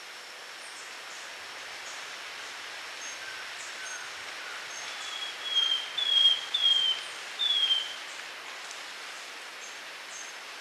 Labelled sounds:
Alagoas Antwren (Myrmotherula snowi)